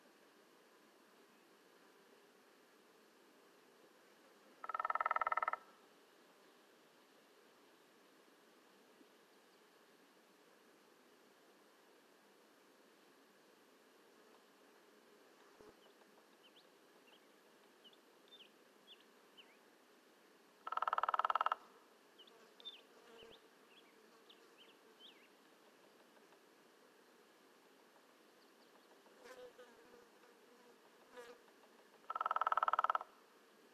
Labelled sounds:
Nuttall's Woodpecker (Dryobates nuttallii)